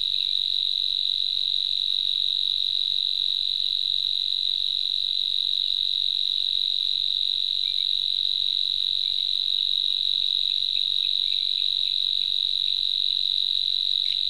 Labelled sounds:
Savi's Warbler (Locustella luscinioides)
- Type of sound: song